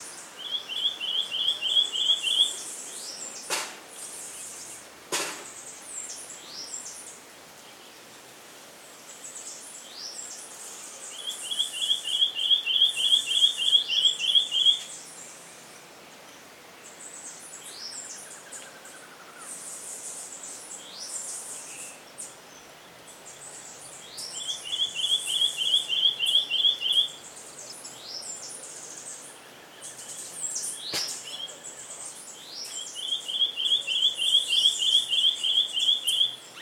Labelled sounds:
Scrub Greenlet (Hylophilus flavipes)
- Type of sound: song
- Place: near Arnos Vale, Tobago, Trinidad & Tobago
- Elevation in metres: 30
- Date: 2013-05-08 12:00